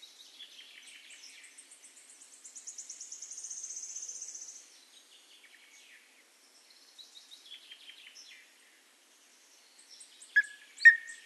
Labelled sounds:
Greater Spotted Eagle (Clanga clanga)
- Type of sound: call